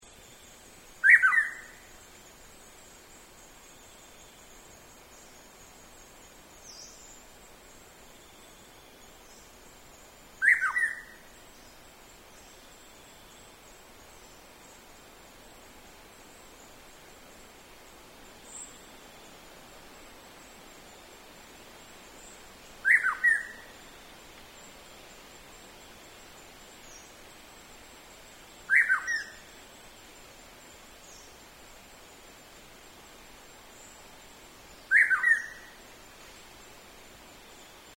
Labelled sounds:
Spot-breasted Scimitar Babbler (Erythrogenys mcclellandi)
- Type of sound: song?
- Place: Mount Victoria, Myanmar
- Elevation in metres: 2100
- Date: 2011-01-18 11:20